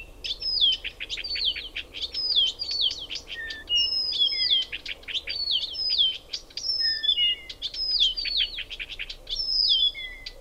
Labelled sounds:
Blyth's Reed Warbler (Acrocephalus dumetorum)